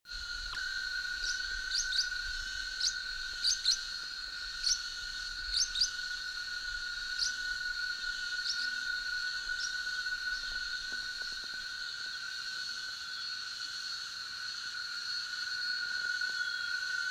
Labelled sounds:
Spectacled Parrotlet (Forpus conspicillatus)
- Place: Vereda Los Bohíos, Hacienda Tintiná, Cuenca río Tapias, Guadual y borde de cañada, Colombia
- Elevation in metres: 830
- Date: 2002-03-02